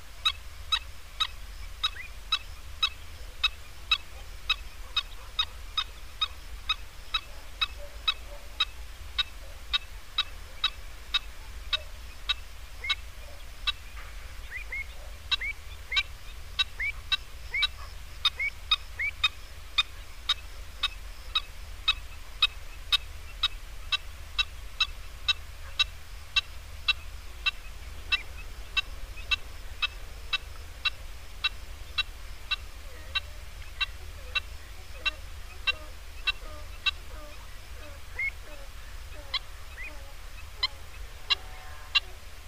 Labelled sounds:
Black-winged Stilt (Himantopus himantopus)
- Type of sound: call